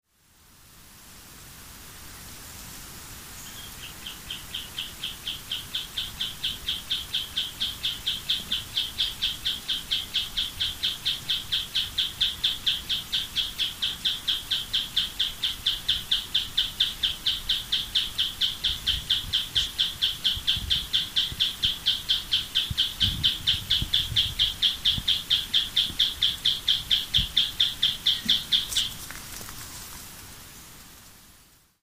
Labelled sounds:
Magdalena Tapaculo (Scytalopus rodriguezi)
- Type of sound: song
- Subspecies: rodriguezi
- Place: Reserva Natural Los Ariscos, Pitalito, Huila, Colombia
- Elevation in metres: 1800
- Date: 2018-01-16 17:00